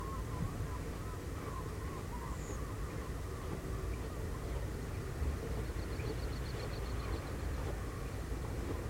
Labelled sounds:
Redwing (Turdus iliacus)
- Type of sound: flight call
- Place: Brovej (Veddelev Bygade) (near Roskilde), Roskilde Municipality, Region Zealand, Denmark
- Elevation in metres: 20
- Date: 2020-04-08 22:30
- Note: Redwing nocturnal flight call and wing beats. Equipment: DIY stereo dish, following Ralph Martin's design